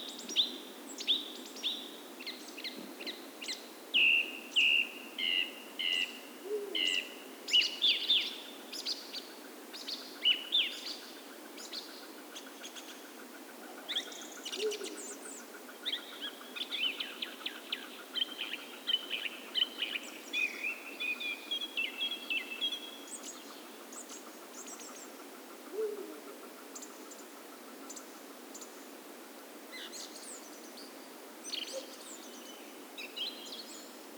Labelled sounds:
Song Thrush (Turdus philomelos)
- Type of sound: song